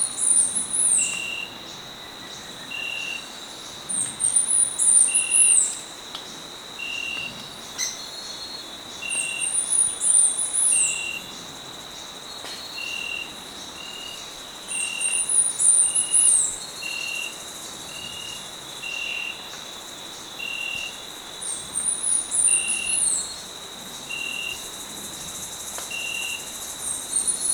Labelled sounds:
Chestnut-capped Brushfinch (Arremon brunneinucha)
- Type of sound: song